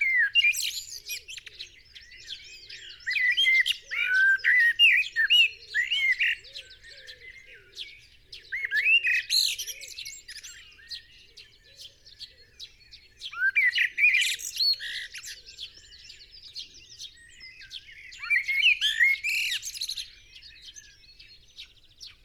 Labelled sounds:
Common Blackbird (Turdus merula)
- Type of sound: song